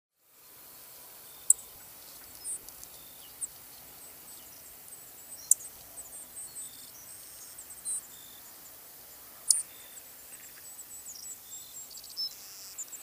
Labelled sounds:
Savannah Sparrow (Passerculus sandwichensis)
- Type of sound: call, song
- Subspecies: beldingi
- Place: Tijuana Slough NWR, trail from south end of 5th street, Imperial Beach, California, United States
- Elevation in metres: 0
- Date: 2019-06-21 07:15
- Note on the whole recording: singing birds seen, calls not seen but clearly belding's Savannah Sparrow calls since they were the only birds seen at this spot and many were present. I only hear the repeated buzzy calls near belding's Savannah Sparrows and only this time of year, though always hidden in the marsh, perhaps calls from immature belding's Savannah Sparrows?